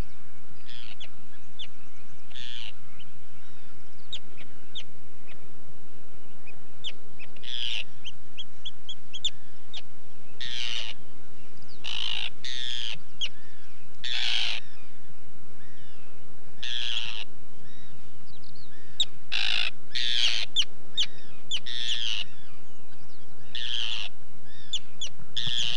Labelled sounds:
Arctic Tern (Sterna paradisaea)
- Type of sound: flight call